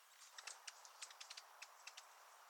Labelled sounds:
Crowned Woodnymph (Thalurania colombica)
- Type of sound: call
- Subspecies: verticeps
- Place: Mindo, Cantón San Miguel de Los Bancos, Pichincha, Ecuador
- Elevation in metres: 1500
- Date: 2023-10-03 09:00